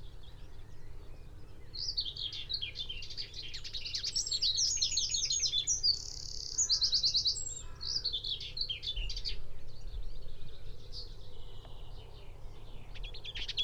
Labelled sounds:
Lesser Whitethroat (Curruca curruca)
- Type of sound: song